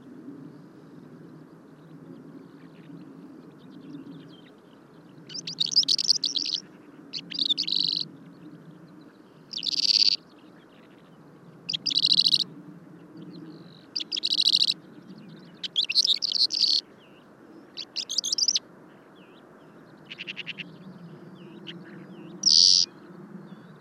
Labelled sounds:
Calandra Lark (Melanocorypha calandra)
- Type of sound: song